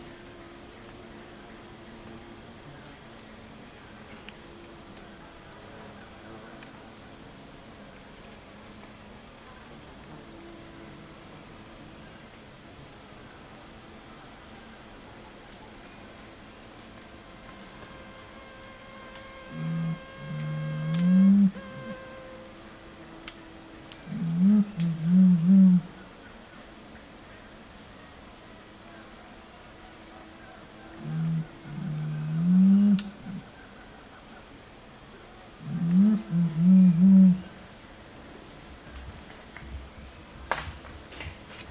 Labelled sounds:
Crestless Curassow (Mitu tomentosum)
- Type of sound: song